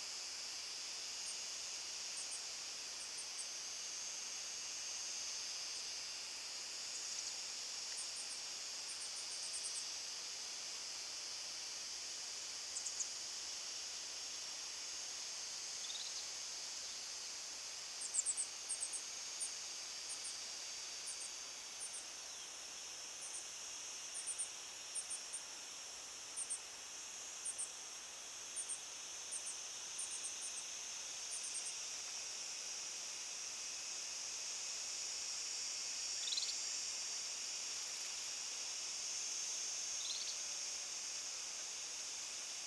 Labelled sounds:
Rufous-tailed Scrub Robin (Cercotrichas galactotes)
- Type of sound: begging call, call
- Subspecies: galactotes
- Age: adult, juvenile
- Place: Córdoba (near Santa Cruz), Córdoba, Andalucía, Spain
- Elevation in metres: 280
- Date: 2022-07-06
- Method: in the hand
- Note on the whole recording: adultos alimentando jóvenes ya fuera del nido pero aún dependientes. El hábitat consiste en un olivar de sierra en explotación tradicional de suelo escarpado y con matorral y vegetación herbácea. dicho lugar alberga una población relicta de la especie con aproximadamente una decena de parejas